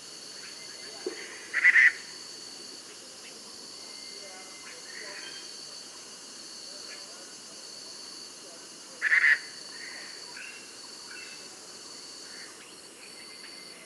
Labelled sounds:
Grey Treepie (Dendrocitta formosae)
- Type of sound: call